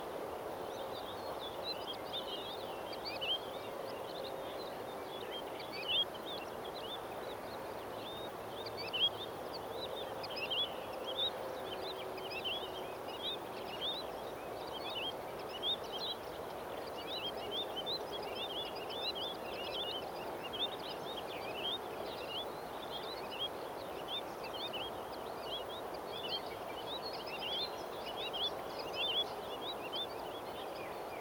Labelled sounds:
Woodlark (Lullula arborea)
- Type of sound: flight call
- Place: Saint-Rambert-d'Albon, Drôme, Auvergne-Rhône-Alpes, France
- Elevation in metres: 160
- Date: 2020-04-07 09:30